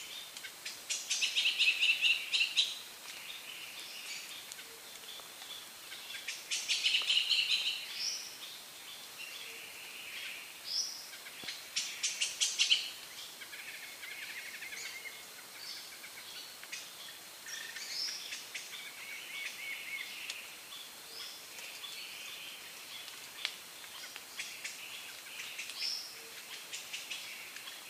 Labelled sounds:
Red-crowned Ant Tanager (Habia rubica)
- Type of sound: song